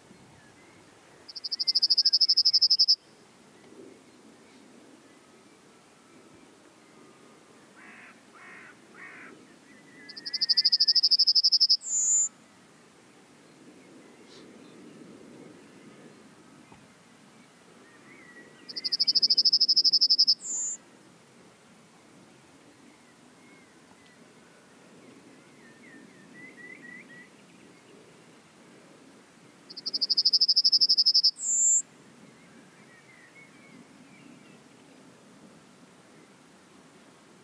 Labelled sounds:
Yellowhammer (Emberiza citrinella)